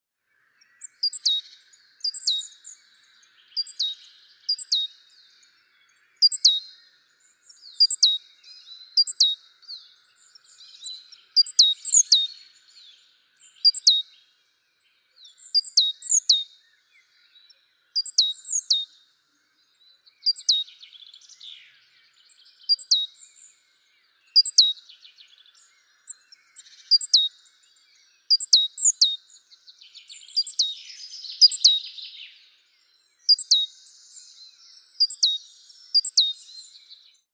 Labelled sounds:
Great Tit (Parus major)
- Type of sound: song
- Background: (Achtergrond: Vink)
- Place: Waharday, Luxembourg, Belgium
- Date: 2007-03-17 13:20